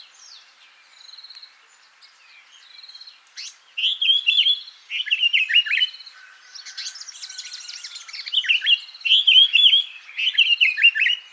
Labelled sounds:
African Paradise Flycatcher (Terpsiphone viridis)
- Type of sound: song